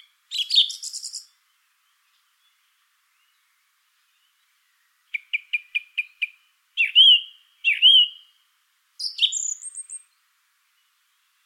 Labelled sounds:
Song Thrush (Turdus philomelos)
- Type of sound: song